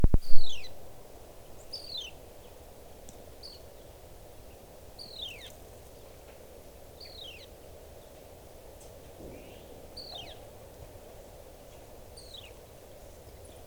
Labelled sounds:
House Wren (Troglodytes aedon)
- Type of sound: call
- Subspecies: brunneicollis
- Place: Tepenahuac Milpa Alta, Mexico
- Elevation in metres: 2600
- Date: 2021-01-31 07:00
- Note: Mic, parabólico MA1Len 13" en TASCAM DR-40X